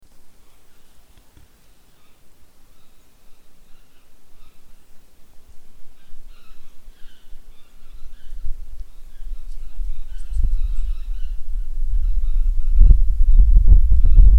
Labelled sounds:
Fuertes's Parrot (Hapalopsittaca fuertesi)
- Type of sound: call, flight call
- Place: Reserva La Montaña, Alto Quindío, Salento, Quindío, Colombia
- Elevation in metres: 2800
- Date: 2014-07-02 06:30
- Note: We saw a flock the around 10 individuals foraging on tree the Meliaceae ( Oreopanax sp- Mano de Oso), during birding tour at Central Andes with Bogota Birding